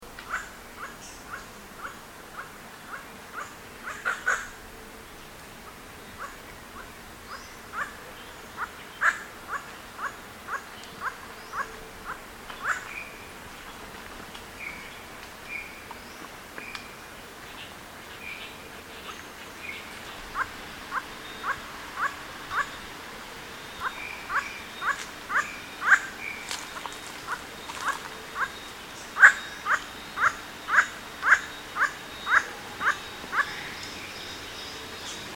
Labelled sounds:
Wagler's Toucanet (Aulacorhynchus wagleri)
- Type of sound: call
- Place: Sierra Madre del Sur, Oaxaca, Mexico
- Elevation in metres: 2000
- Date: 2013-04-06 11:00
- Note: natural vocalization; calls from one of a pair of birds moving at mid-height through tall, dense pine forest